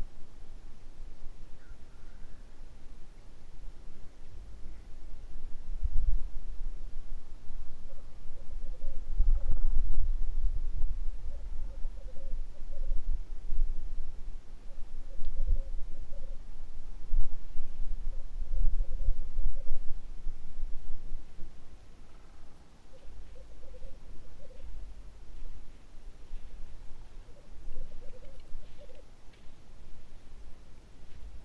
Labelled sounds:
Black Grouse (Lyrurus tetrix)